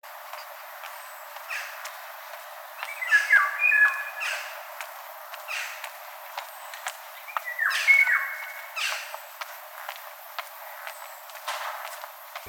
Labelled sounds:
Eurasian Golden Oriole (Oriolus oriolus)
- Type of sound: call
- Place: Kiten, Primorsko, Burgas, Bulgaria
- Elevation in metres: 10
- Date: 2016-07-15 09:00